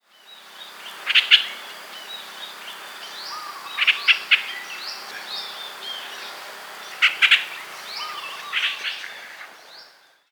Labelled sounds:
Streak-eared Bulbul (Pycnonotus conradi)
- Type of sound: call
- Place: Pha Chang Park, Wiang Chai District, Chiang Rai, Thailand
- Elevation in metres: 400
- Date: 2023-04-29 13:09